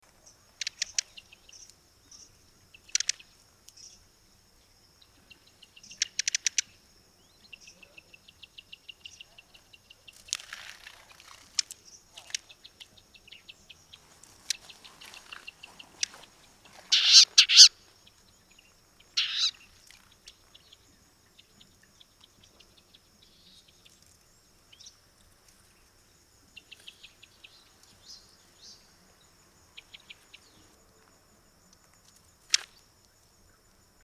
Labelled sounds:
Shining Sunbird (Cinnyris habessinicus)
- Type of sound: call
- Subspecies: habessinicus
- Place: Portuguese Bridge, Debre Libanos, Ethiopia
- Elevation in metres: 3100
- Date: 2014-12-19 11:00
- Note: calls from a female bird moving through low bushes in a hotel garden